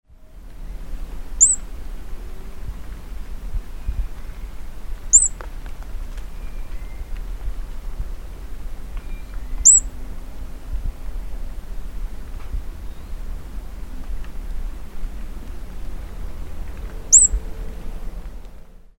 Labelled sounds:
Kalinowski's Chat-Tyrant (Silvicultrix spodionota)
- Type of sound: call
- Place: Pacoyan Property, Carpish Mountains, Peru
- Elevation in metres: 2950
- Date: 2009-10-25 17:10